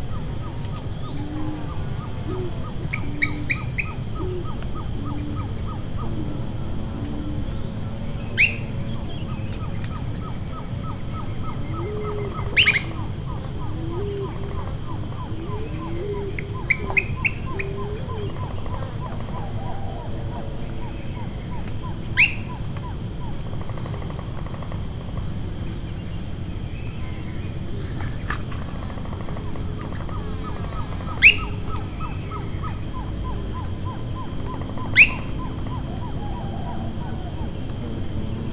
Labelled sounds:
Stripe-necked Tody-Tyrant (Hemitriccus striaticollis)
- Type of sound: song